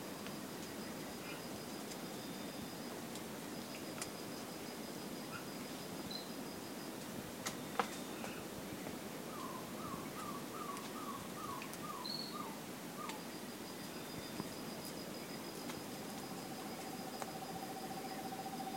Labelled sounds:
Foothill Screech Owl (Megascops roraimae)
- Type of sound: song